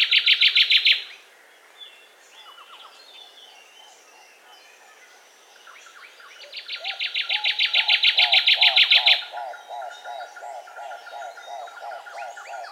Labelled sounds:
Evergreen Forest Warbler (Bradypterus lopezi)
- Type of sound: song